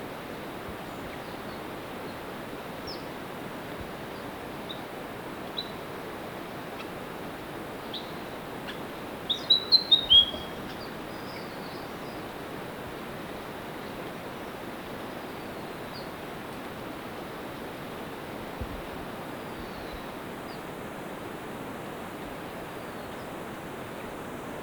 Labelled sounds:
Rufous-tailed Fantail (Rhipidura phoenicura)